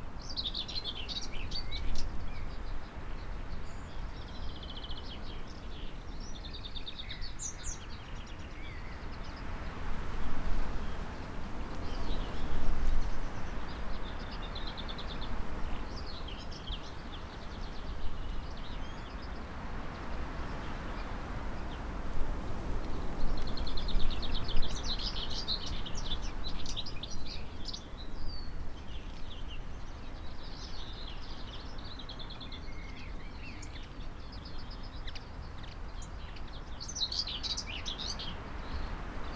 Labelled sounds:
Common Blackbird (Turdus merula)